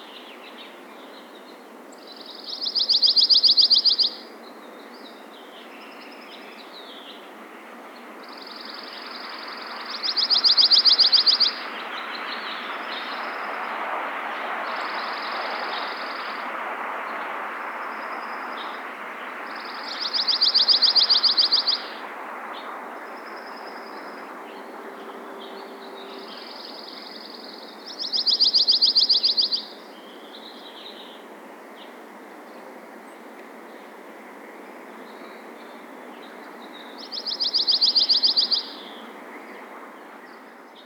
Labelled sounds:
Dark-eyed Junco (Junco hyemalis)
- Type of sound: song